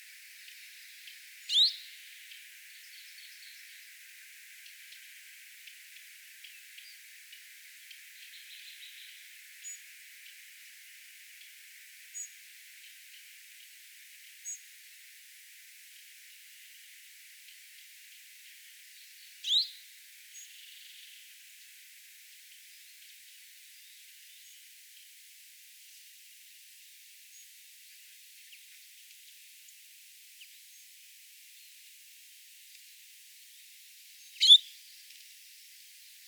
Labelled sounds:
Common Rosefinch (Carpodacus erythrinus)
- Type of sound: call
- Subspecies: grebnitskii
- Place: Baikal Ringing Station, Tankhoy, Irkutsk, Russian Federation
- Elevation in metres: 440
- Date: 2018-05-28